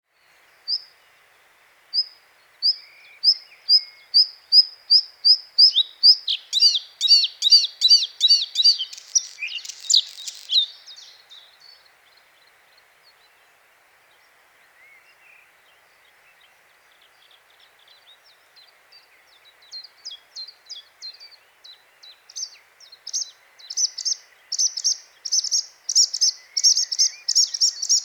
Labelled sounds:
Bluethroat (Luscinia svecica)
- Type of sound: song
- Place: Gentbrugse Meersen (south), Destelbergen, Oost-Vlaanderen, Belgium
- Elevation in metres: 0
- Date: 2017-04-03 08:00